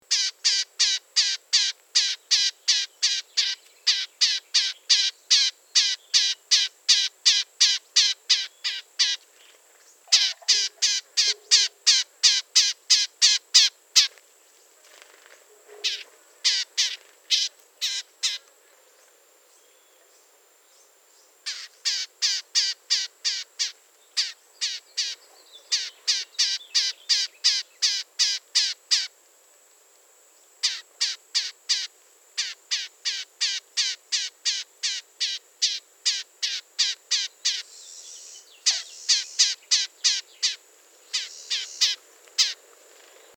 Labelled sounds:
Bell's Vireo (Vireo bellii)
- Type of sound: call
- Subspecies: arizonae
- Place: United States California Gulch, Santa Cruz Co., Arizona, United States
- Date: 2009-05-21 17:00